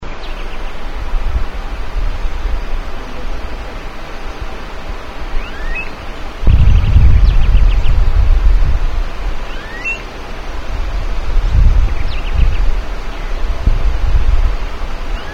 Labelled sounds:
Smooth-billed Ani (Crotophaga ani)
- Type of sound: song
- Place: FARALLON DE MEDINA, Colombia
- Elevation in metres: 1700
- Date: 2009-09-15 08:00